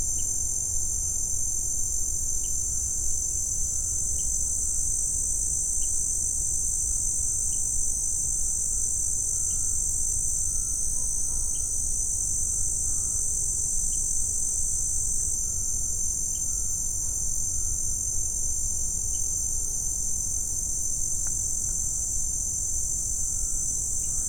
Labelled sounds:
Alder Flycatcher (Empidonax alnorum)
- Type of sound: call
- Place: 1 (near Elm Grove), Bossier Parish, Louisiana, United States
- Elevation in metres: 40
- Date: 2013-08-09 08:04
- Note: Same as XC215904 "pip" from 1 bird minutes after stopping playback